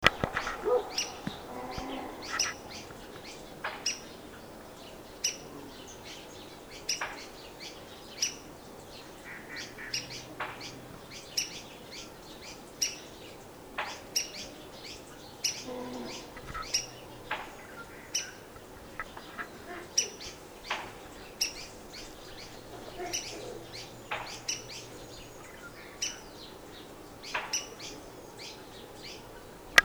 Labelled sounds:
Fulvous-breasted Woodpecker (Dendrocopos macei)
- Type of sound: call
- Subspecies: macei
- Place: Sat Tal, Naini Tal area, Uttarakhand, India
- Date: 2011-01-29
- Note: Repetitive contact calls made by a male